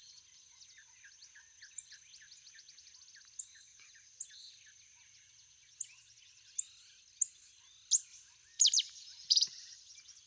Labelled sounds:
Botteri's Sparrow (Peucaea botterii)
- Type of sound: call, subsong
- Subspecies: botterii
- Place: San Pablo Etla, San Pablo Etla, Oaxaca, Mexico
- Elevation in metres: 1600
- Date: 2023-05-05 07:10